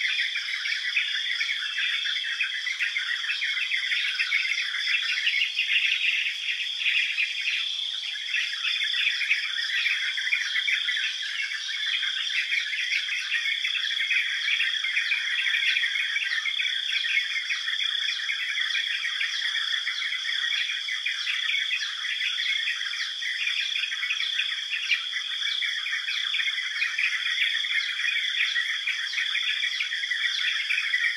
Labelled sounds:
Yellow-vented Bulbul (Pycnonotus goiavier)